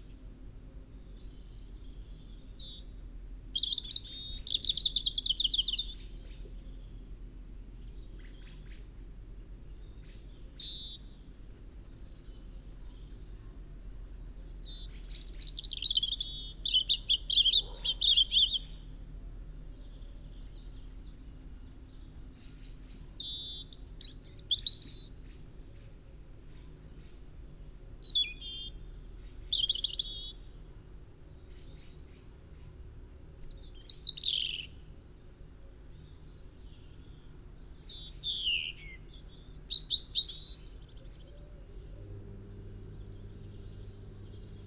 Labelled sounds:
European Robin (Erithacus rubecula)
- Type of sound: song